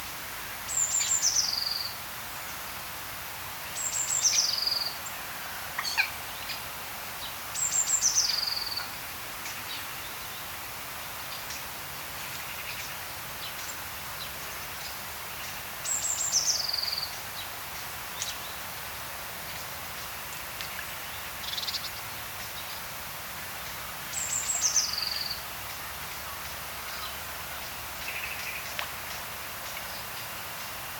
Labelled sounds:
Eurasian Blue Tit (Cyanistes caeruleus)
- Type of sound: call
- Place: Zagreb, City of Zagreb, Croatia
- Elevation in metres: 110
- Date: 2022-08-31 08:30